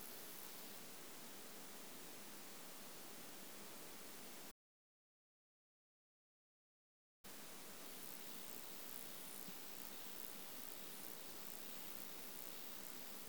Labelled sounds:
Prenj Meadow Bush-cricket (Metrioptera prenjica)
- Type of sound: calling song